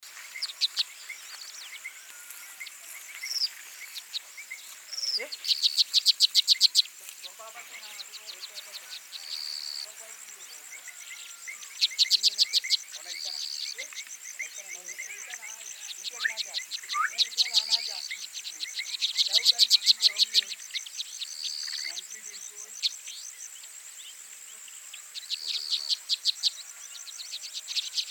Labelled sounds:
Long-tailed Widowbird (Euplectes progne)
- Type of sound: song
- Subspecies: delamerei
- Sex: male
- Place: Kinangop Plateau, Nyandarua County (not exact location), Kenya
- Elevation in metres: 2500
- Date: 2018-11-28 16:56
- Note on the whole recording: Singing from small bushes in original grassland patch